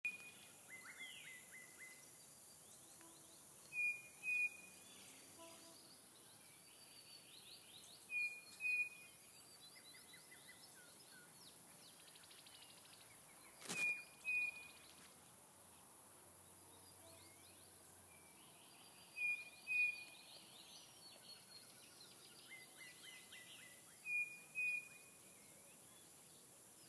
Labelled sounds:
Striped Cuckoo (Tapera naevia)
- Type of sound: song
- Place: San Isidro, Chinandega, Nicaragua
- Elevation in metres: 20
- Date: 2016-07-11 14:30
- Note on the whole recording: Bird was seen at the top of an Enterolobium cyclocarpum tree. It sang and there was another that answered like one block away.Difficult to see because it was windy. When the bird saw me it stopped singing and flew away 75 mtrs to another tree where there was another bird. It seemed they have a nest at top of a thin branch, but i couldn't prove it